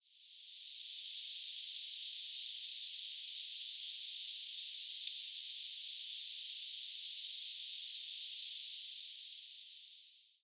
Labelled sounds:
Patagonian Tyrant (Colorhamphus parvirostris)
- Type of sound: call, song
- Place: Parque Alerce Andino, Chile
- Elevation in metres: 160
- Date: 2016-05-30 16:30